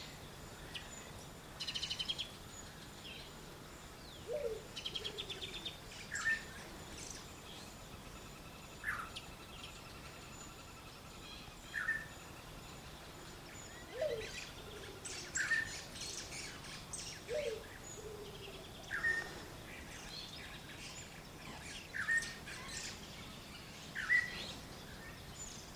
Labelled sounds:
Mourning Collared Dove (Streptopelia decipiens)
- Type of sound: song